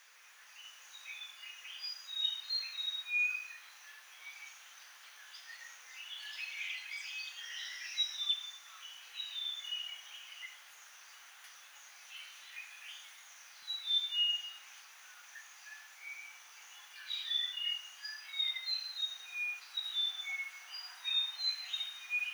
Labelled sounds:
Brown-throated Wattle-eye (Platysteira cyanea)
- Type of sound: song
- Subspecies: cyanea
- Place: Le Firdou, Kolda, Casamance, Senegal
- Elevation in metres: 10
- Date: 2017-05-17 06:45